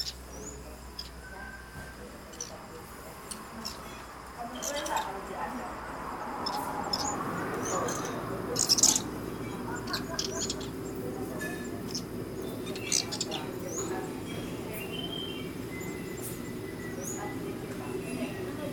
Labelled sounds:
Bornean Swiftlet (Collocalia dodgei)
- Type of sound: call